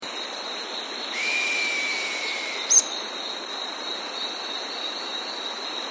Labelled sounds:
White-throated Woodpecker (Piculus leucolaemus)
- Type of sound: call
- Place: Serranía Pilón, Pilón Lajas Biosphere Reserve, Beni, Bolivia
- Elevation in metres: 350
- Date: 1998-02-07 7:13
- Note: At 700 m. LNS #88043